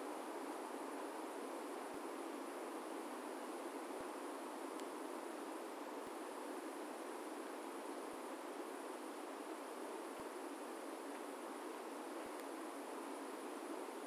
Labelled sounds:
Tawny Owl (Strix aluco)